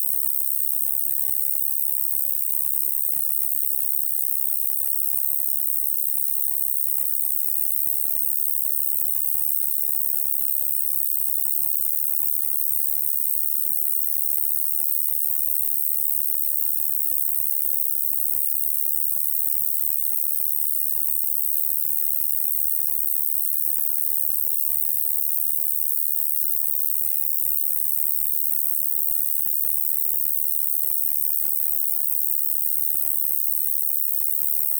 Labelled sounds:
Roesel’s Bush-cricket (Roeseliana roeselii)
- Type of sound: calling song